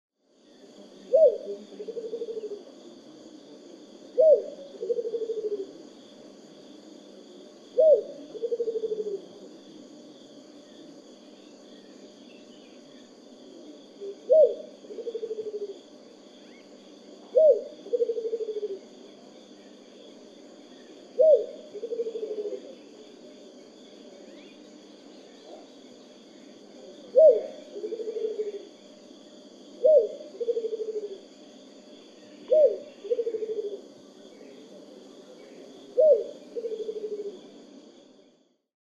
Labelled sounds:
Mourning Collared Dove (Streptopelia decipiens)
- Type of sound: song
- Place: Shakawe River Lodge area, Botswana
- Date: 2016-11-20 19:00